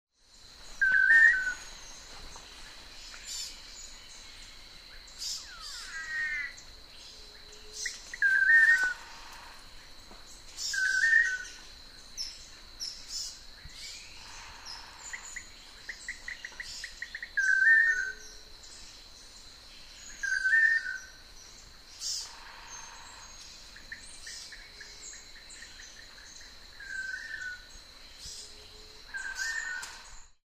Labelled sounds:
Long-tailed Manakin (Chiroxiphia linearis)
- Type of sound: song
- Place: RNP Los Tarrales, Suchitepéquez, Guatemala
- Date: 2024-02-11 07:00